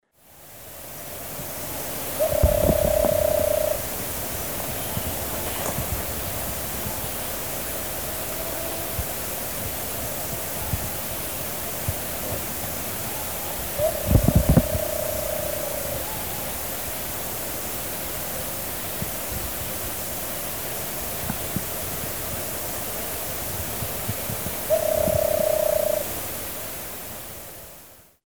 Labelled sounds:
Red-headed Barbet (Eubucco bourcierii)
- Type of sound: duet
- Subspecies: orientalis
- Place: Cajamarca: 3 km NNE of San José de Lourdes, Peru
- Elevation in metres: 1700
- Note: Moore et al. 2013: Bird Sounds of Ecuador DVD First female, then male, then female